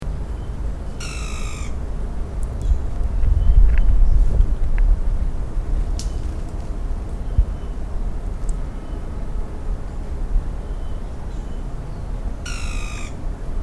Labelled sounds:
Northern Bentbill (Oncostoma cinereigulare)
- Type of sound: song
- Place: Parque Yaguarundi, Mexico
- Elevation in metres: 20
- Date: 2011-01-30